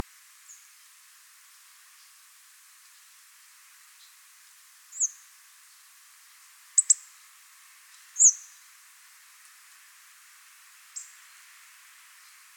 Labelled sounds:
Hawfinch (Coccothraustes coccothraustes)
- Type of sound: flight call
- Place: Maarn, Utrechtse Heuvelrug, Utrecht, Netherlands
- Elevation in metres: 10
- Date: 2018-05-11 23:05
- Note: Recorder runs all night in backgarden to record nocturnal migrants